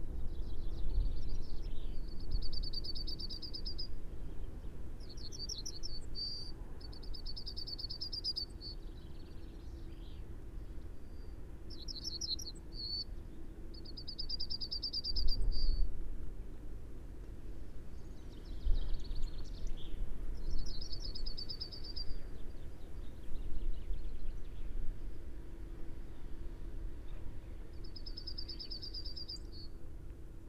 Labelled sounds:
Yellowhammer (Emberiza citrinella)
- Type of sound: song